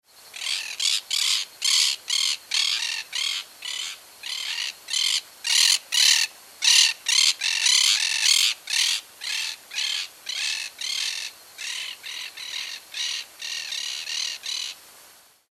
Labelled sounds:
Monk Parakeet (Myiopsitta monachus)
- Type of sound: call
- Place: San Javier, Santa Fe, Argentina
- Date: 2005-11-03